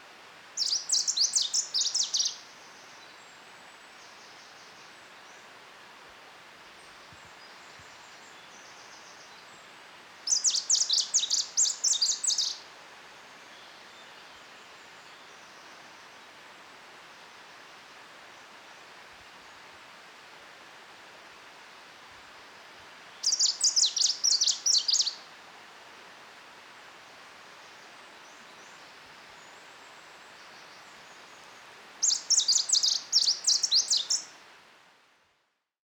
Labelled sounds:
Green Warbler (Phylloscopus nitidus)
- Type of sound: song